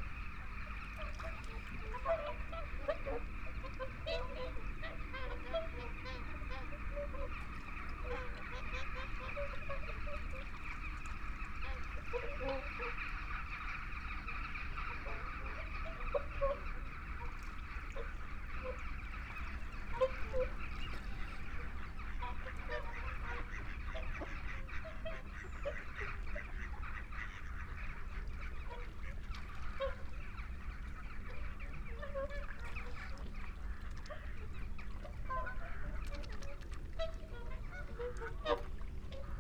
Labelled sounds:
Whooper Swan (Cygnus cygnus)